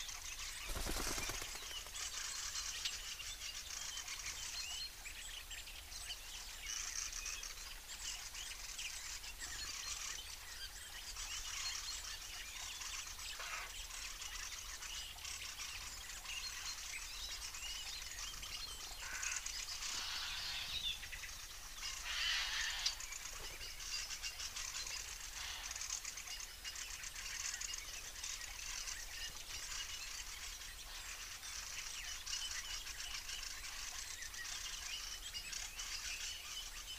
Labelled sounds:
Mistle Thrush (Turdus viscivorus)